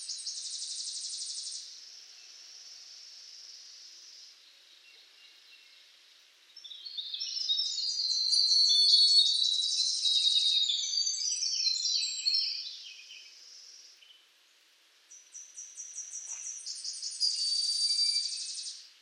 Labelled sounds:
Winter Wren (Troglodytes hiemalis)
- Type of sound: song